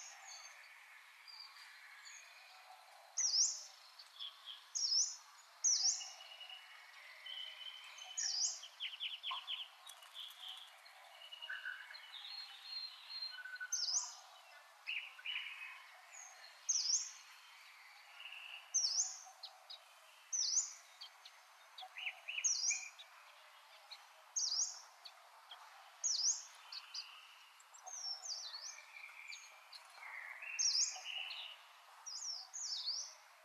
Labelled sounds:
Yellow-browed Warbler (Phylloscopus inornatus)